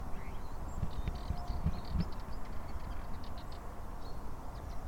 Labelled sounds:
Sardinian Warbler (Curruca melanocephala)
- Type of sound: song
- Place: Tarragonès (near Cambrils), Tarragona, Catalunya, Spain
- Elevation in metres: 30
- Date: 2020-01-07 17:00